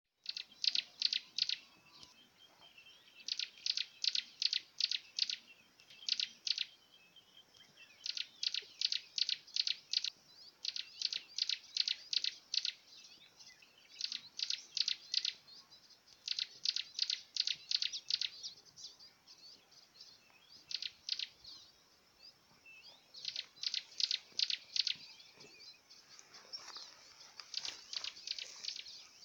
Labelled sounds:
Grey-backed Camaroptera (Camaroptera brevicaudata)
- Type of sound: song
- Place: oljoro arusha, Tanzania
- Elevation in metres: 1000
- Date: 2020-02-14